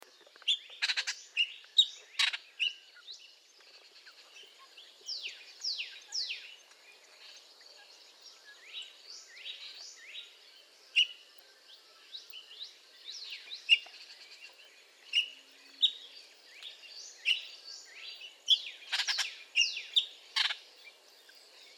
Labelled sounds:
Streak-backed Oriole (Icterus pustulatus)
- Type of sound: call, dawn song
- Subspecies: microstictus
- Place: Arroyo Uvalama, Álamos, Sonora, Mexico
- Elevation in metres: 400
- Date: 2019-07-27 05:17